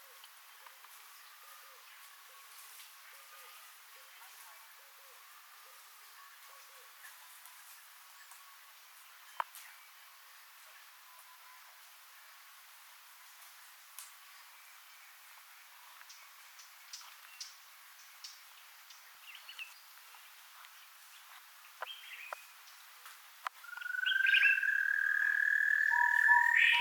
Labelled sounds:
Scaly-throated Honeyguide (Indicator variegatus)
- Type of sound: call